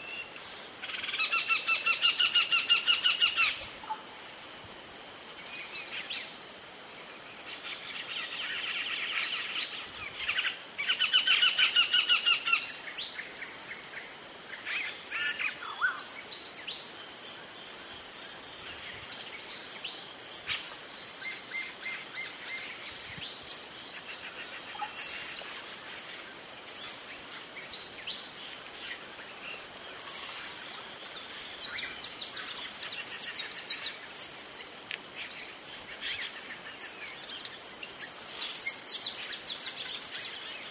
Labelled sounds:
Yellow-rumped Cacique (Cacicus cela)